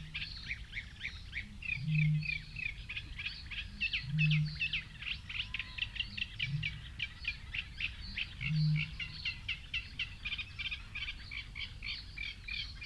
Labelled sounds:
Eurasian Bittern (Botaurus stellaris)
- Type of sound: song